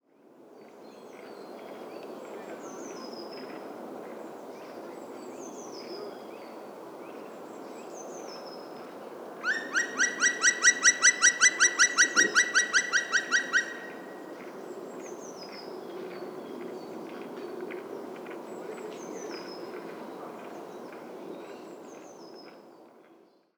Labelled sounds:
Black Woodpecker (Dryocopus martius)
- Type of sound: song
- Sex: male
- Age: adult
- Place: Pumphusberget, Ågesta, Sweden
- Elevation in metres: 20
- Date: 2024-02-24 11:00
- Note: Adult male on breeding territory